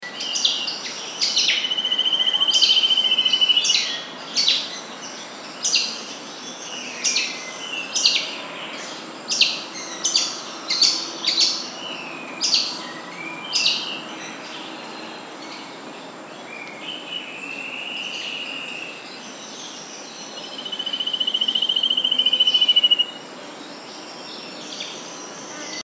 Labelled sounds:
Little Bronze Cuckoo (Chrysococcyx minutillus)
- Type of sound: song
- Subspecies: salvadorii
- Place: south of Tepa, Babar, Maluku, Indonesia
- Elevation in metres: 10
- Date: 2013-10-27 08:40
- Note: I am not completely sure of the subspecies here, but I believe it should be salvadorii on range